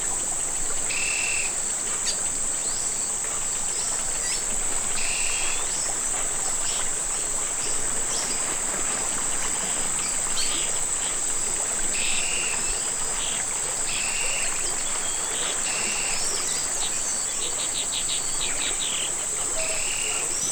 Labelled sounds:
Yellow Tyrannulet (Capsiempis flaveola)
- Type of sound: call